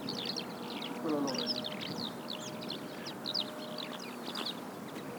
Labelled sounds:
Olive-backed Pipit (Anthus hodgsoni)
- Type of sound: flight call
- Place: Kortrijk, West-Vlaanderen, Vlaanderen, Belgium
- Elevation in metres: 50
- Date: 2019-10-14 12:00